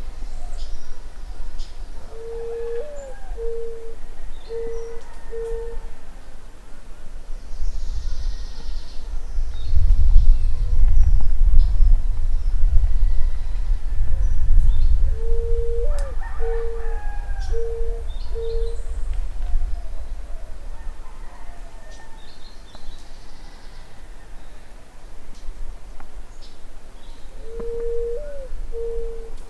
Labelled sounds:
Zenaida Dove (Zenaida aurita)
- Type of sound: song